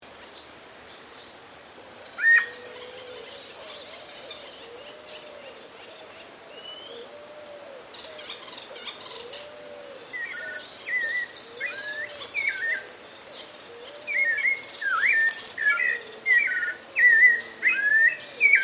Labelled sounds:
White-necked Thrush (Turdus albicollis)
- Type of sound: call, song
- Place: Campo Mourao, Paraná., Brazil
- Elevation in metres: 600
- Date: 2013-10-11 18:00